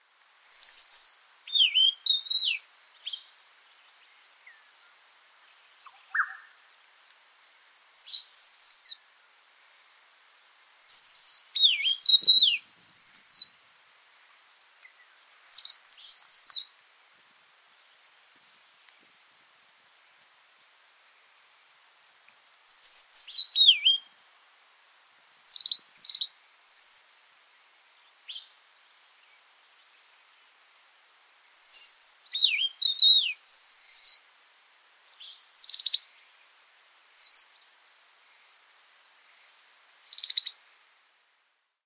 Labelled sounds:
Mountain Wagtail (Motacilla clara)
- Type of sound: song
- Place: Bathurst, Eastern Cape, South Africa
- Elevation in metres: 50
- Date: 2021-07-29 09:35
- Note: Calling from rocks in a stream in valley bush